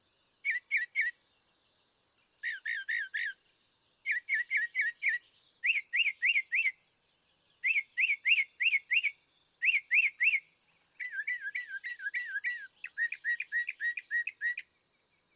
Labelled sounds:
Northern Mockingbird (Mimus polyglottos)